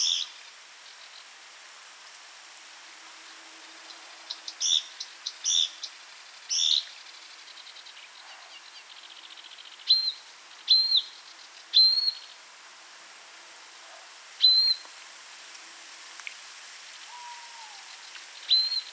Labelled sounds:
Marsh Warbler (Acrocephalus palustris)
- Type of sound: song